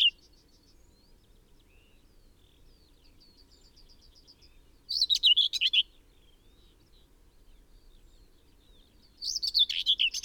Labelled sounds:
Common Whitethroat (Curruca communis)
- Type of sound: song